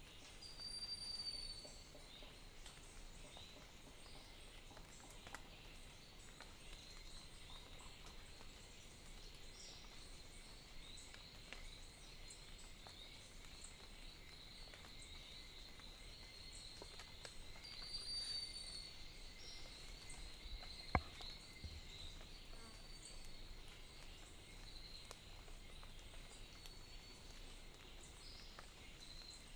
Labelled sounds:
Broad-winged Hawk (Buteo platypterus)
- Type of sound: call